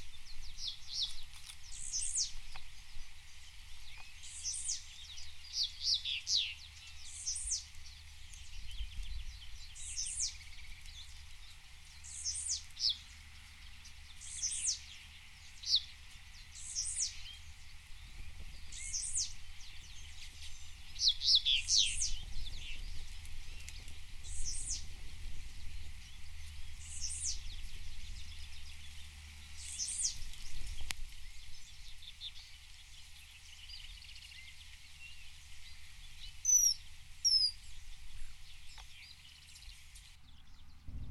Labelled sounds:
Parrot-billed Seedeater (Sporophila peruviana)
- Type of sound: song